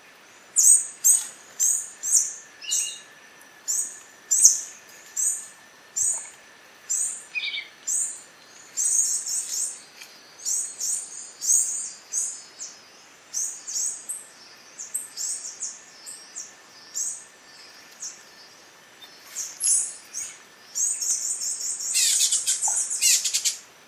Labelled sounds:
Flame-crested Tanager (Loriotus cristatus)
- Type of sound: call, song
- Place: ESEC de Murici, Murici-AL, Alagoas, Brazil
- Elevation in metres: 600
- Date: 2022-01-11 9:42